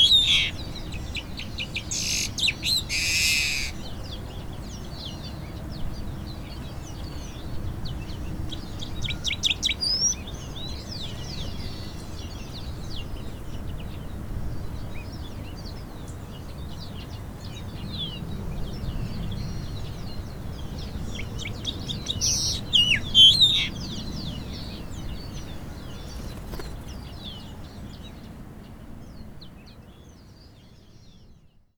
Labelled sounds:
Long-tailed Meadowlark (Leistes loyca)
- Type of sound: song